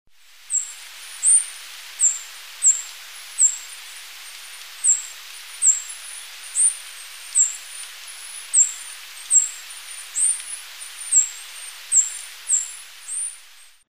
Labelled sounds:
White-throated Daggerbill (Schistes albogularis)
- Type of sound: song
- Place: Pichincha: Mindo area, Ecuador
- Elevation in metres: 1200